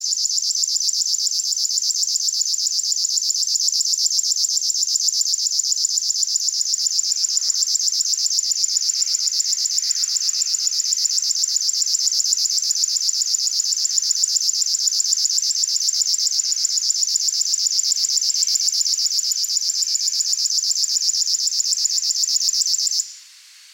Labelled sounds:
River Warbler (Locustella fluviatilis)
- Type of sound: song
- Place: Gmina Górzyca, Słubice County, lubuskie, Poland
- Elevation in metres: 10
- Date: 2016-05-28 21:30